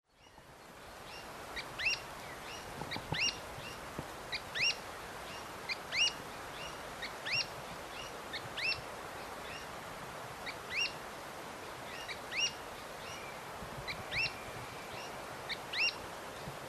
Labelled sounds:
Azara's Spinetail (Synallaxis azarae)
- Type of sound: song
- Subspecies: media
- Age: adult
- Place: Hoya de Loja - Área Urbana, Ecuador
- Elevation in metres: 2300
- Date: 2015-11-08 08:00